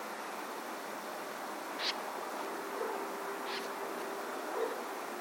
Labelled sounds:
Common Snipe (Gallinago gallinago)
- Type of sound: flight call
- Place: Kortrijk, West-Vlaanderen, Vlaanderen, Belgium
- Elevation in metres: 50
- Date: 2015-09-09 08:00